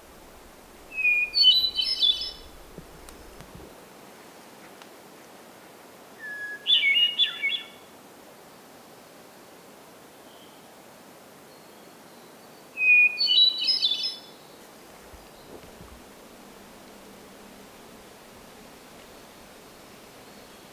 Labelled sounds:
Hermit Thrush (Catharus guttatus)
- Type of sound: song